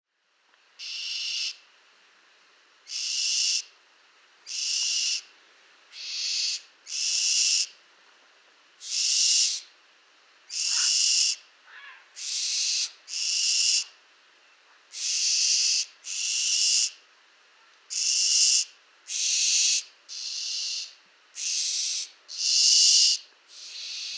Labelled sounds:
Western Barn Owl (Tyto alba)
- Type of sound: call
- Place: Fontenelle, Côte-d'Or, Bourgogne, France
- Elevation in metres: 220
- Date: 2015-10-16 04:30